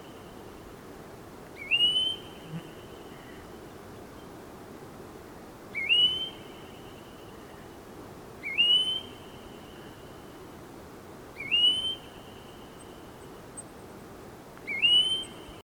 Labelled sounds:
Spectacled Finch (Callacanthis burtoni)
- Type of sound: call